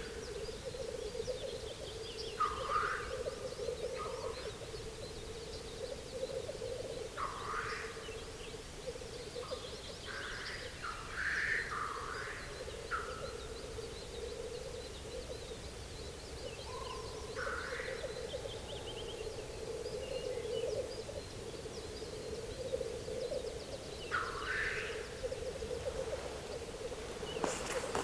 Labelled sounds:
Black Grouse (Lyrurus tetrix)
- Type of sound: song